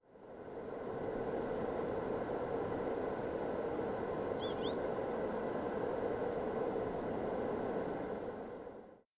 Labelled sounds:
Northern Lapwing (Vanellus vanellus)
- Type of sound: nocturnal flight call
- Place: Landsort, Nynäshamn Municipality, Stockholms län, Sweden
- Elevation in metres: 20
- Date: 2021-03-26 23:00